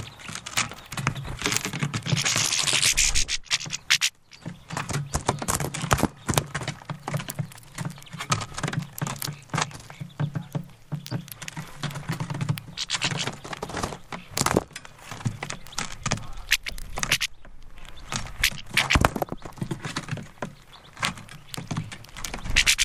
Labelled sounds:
European Goldfinch (Carduelis carduelis)